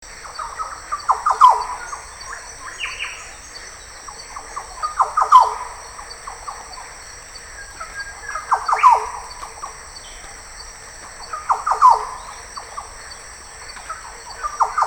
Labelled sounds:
Green Oriole (Oriolus flavocinctus)
- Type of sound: song
- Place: Cooktown, Queensland, Australia
- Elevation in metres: 20
- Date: 2011-11-07 05:00